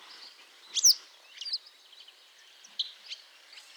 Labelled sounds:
Western Yellow Wagtail (Motacilla flava)
- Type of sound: call, flight call
- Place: Rogliano, Haute-Corse, Corse, France
- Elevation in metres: 0
- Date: 2019-04-12 07:00